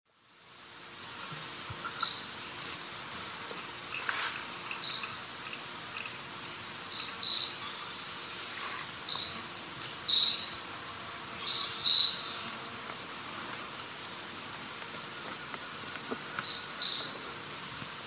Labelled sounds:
Short-tailed Pygmy Tyrant (Myiornis ecaudatus)
- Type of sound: call, song
- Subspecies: ecaudatus
- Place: San Martín: Morro de Calzada, ca. 15 km E of Rioja, Peru
- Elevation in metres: 1000